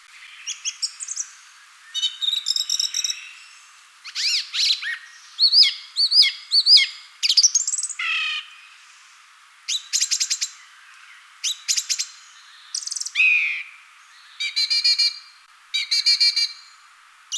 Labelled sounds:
Song Thrush (Turdus philomelos)
- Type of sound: song
- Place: Northaw, Herts, United Kingdom
- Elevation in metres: 120
- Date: 2023-06-09 21:16